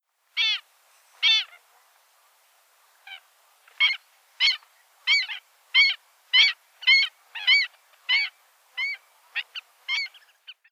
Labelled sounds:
Black-winged Stilt (Himantopus himantopus)
- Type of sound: call
- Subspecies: himantopus
- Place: Kyzylkol lake, South Kazakhstan province, Kazakhstan
- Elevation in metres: 340
- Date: 2012-04-30 08:00